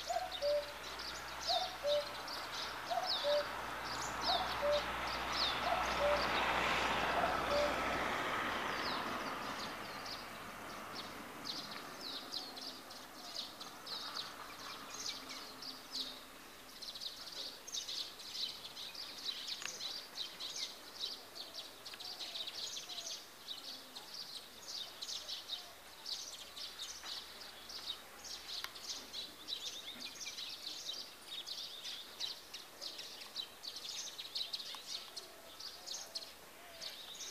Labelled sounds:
Common Cuckoo (Cuculus canorus)